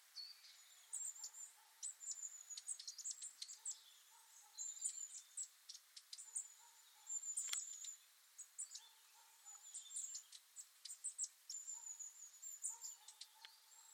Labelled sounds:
Long-tailed Tit (Aegithalos caudatus)
- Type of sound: call
- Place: Foz do Sousa e Covelo (near Foz do Sousa), Gondomar, Porto, Portugal
- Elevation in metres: 10
- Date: 2022-03-10 14:30